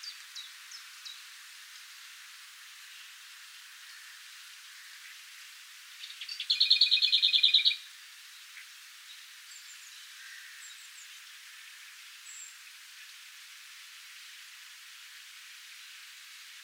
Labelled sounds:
Lesser Whitethroat (Curruca curruca)
- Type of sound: song